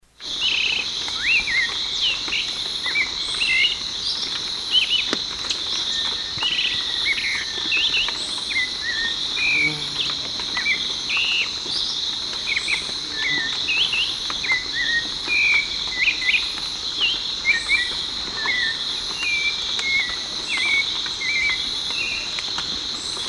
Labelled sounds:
Hauxwell's Thrush (Turdus hauxwelli)
- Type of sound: song
- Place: Reserva Extrativista Alto Juruá. Foz do Tejo, Brazil
- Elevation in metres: 220
- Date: 1999-09-28 06:24
- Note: várzea forest, with many palms - natural song of same bird recorded in XC212131 - note difference between natural song and this song after playback